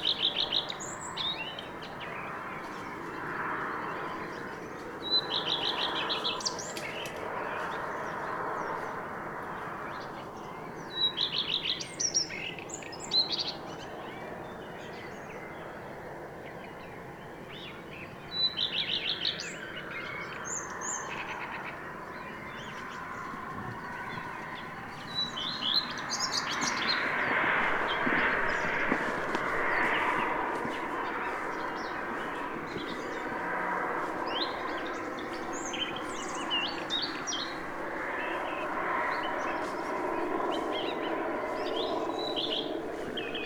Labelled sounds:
Common Redstart (Phoenicurus phoenicurus)
- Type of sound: song